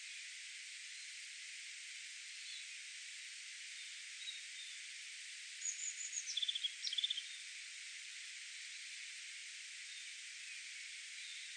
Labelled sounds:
European Crested Tit (Lophophanes cristatus)
- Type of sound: call